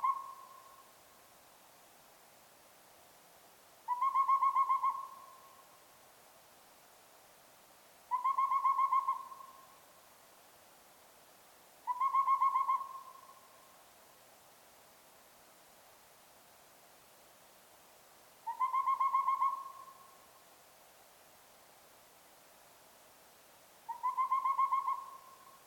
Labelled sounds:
Boreal Owl (Aegolius funereus)
- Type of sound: song